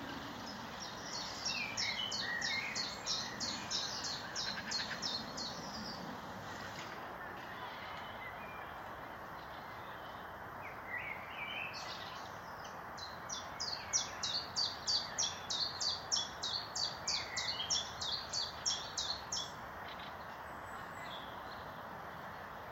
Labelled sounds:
Common Chiffchaff (Phylloscopus collybita)
- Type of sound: song